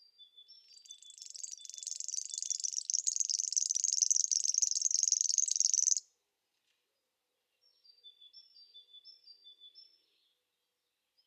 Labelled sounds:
Common Grasshopper Warbler (Locustella naevia)